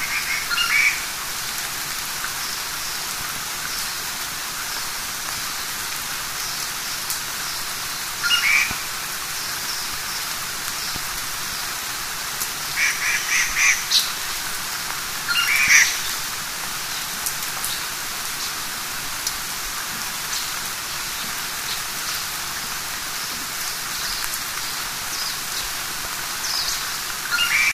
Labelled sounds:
Grey Treepie (Dendrocitta formosae)
- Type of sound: call